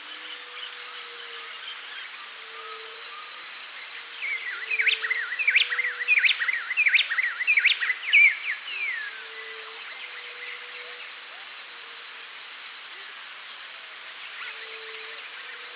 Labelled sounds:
Buff-breasted Wren (Cantorchilus leucotis)
- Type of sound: duet